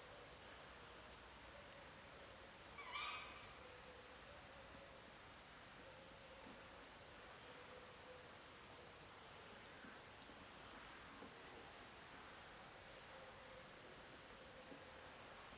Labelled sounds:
Tawny Owl (Strix aluco)